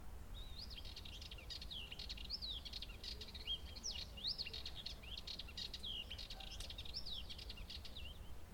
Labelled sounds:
Sardinian Warbler (Curruca melanocephala)
- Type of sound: song
- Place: Tarragonès (near Cambrils), Tarragona, Catalunya, Spain
- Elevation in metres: 30
- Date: 2020-06-24 09:00